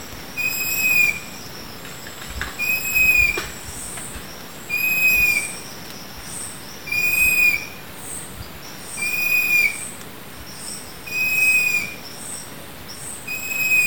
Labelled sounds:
Rufous-crowned Antpitta (Pittasoma rufopileatum)
- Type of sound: song